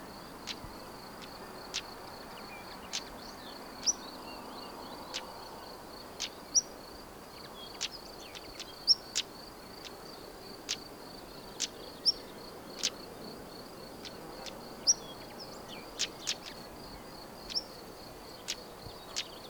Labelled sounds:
European Stonechat (Saxicola rubicola)
- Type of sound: alarm call